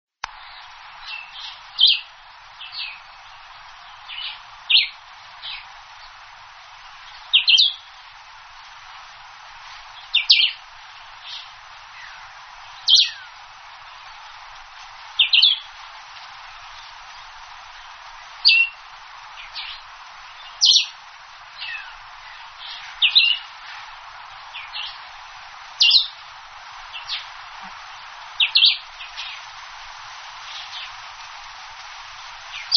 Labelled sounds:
Noronha Vireo (Vireo gracilirostris)
- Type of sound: song
- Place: Fernando de Noronha, Fernando de Noronha, Pernambuco, Brazil
- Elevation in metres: 50
- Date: 2013-06-08 07:30